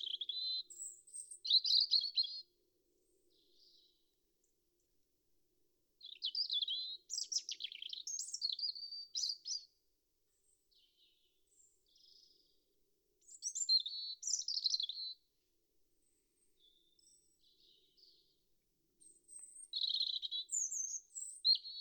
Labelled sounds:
European Robin (Erithacus rubecula)
- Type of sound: song